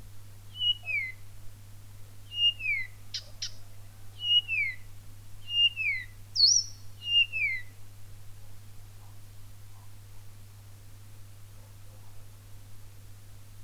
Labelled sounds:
Blyth's Reed Warbler (Acrocephalus dumetorum)
- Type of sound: song